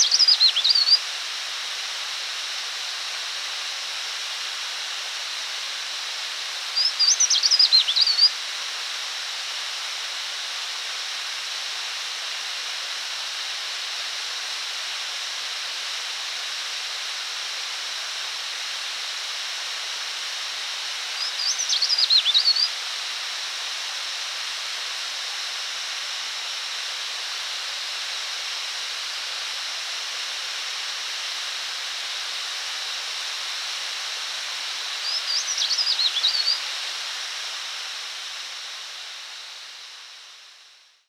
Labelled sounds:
Scaly-breasted Cupwing (Pnoepyga albiventer)
- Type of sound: song